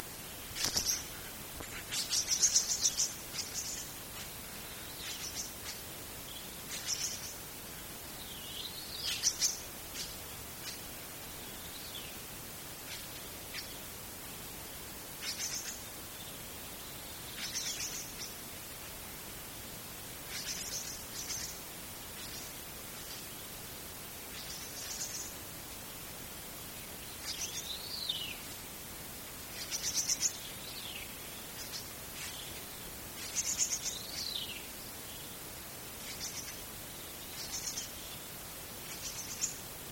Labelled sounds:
Shiny Whistling Thrush (Myophonus melanurus)
- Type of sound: call
- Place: Mount Kerinci, West Sumatra, Sumatra, Indonesia
- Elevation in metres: 2100
- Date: 2015-02-23 08:30